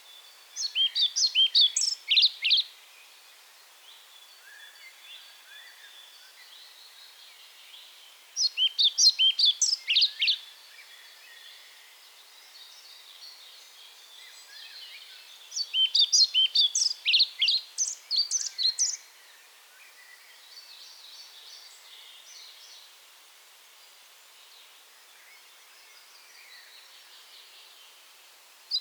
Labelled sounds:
European Pied Flycatcher (Ficedula hypoleuca)
- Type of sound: song